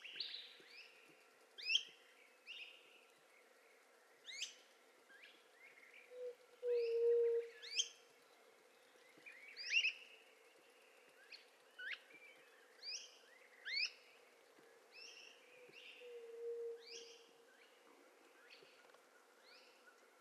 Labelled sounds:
White-tipped Dove (Leptotila verreauxi)
- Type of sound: song